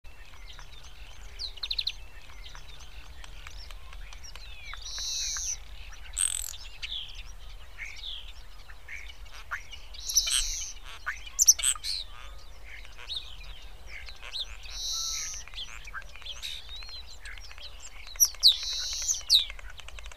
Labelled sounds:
European Greenfinch (Chloris chloris)
- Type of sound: call, song
- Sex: male
- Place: espartinas, sevilla, andalucía, Spain
- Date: 2017-03-18
- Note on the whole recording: Grabado en un olivar avandonado cerca de otro que sí se trabaja